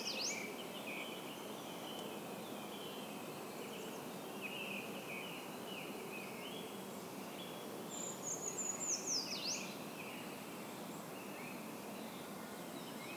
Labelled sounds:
Stock Dove (Columba oenas)
- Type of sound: song